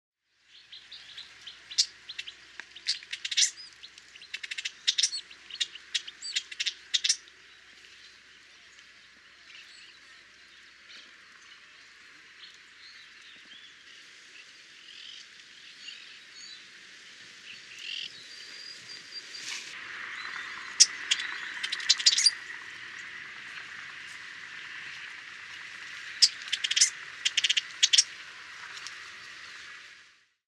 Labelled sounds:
Dinelli's Doradito (Pseudocolopteryx dinelliana)
- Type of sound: song
- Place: Wetland east of Graneros, Tucuman, Argentina
- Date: 2013-10-11